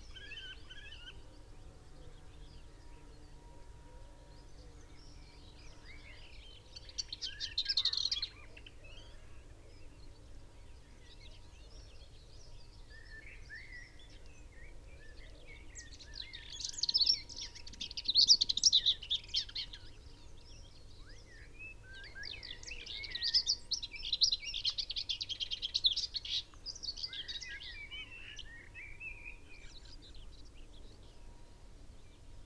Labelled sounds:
Lesser Whitethroat (Curruca curruca)
- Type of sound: song